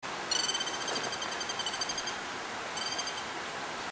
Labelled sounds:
Crimson-backed Flameback (Chrysocolaptes stricklandi)
- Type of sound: call
- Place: Horton Plains, Sri Lanka
- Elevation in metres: 2100
- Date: 2003-10-30 08:00